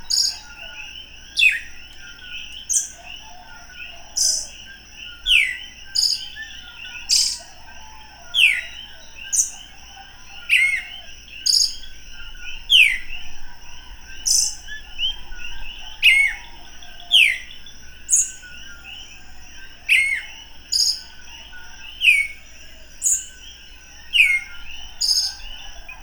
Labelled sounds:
Red-legged Thrush (Turdus plumbeus)
- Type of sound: song